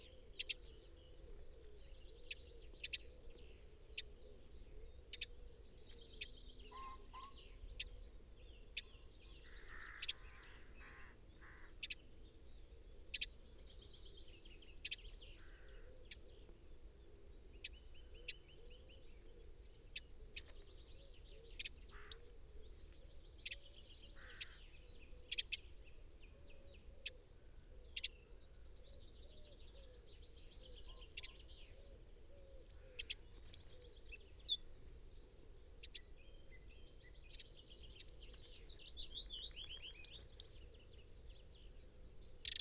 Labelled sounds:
Eurasian Wren (Troglodytes troglodytes)
- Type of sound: call, song
- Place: Ryedale District (near West Lutton), North Yorkshire, England, United Kingdom
- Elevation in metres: 100
- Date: 2015-06-08 06:18
- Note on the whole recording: Wren call and song ... not filtered ... parabolic